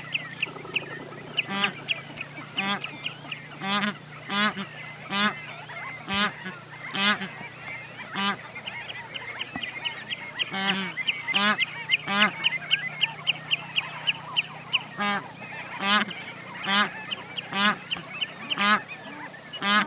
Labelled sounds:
Bar-headed Goose (Anser indicus)
- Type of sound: call